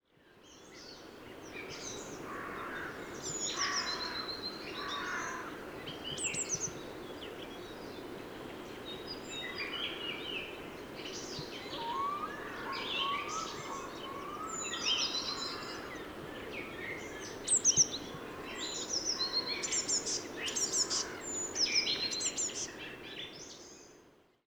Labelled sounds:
Black-throated Loon (Gavia arctica)
- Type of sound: song
- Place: Tyresta National Park, Sweden
- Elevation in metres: 70
- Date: 2023-04-15 06:00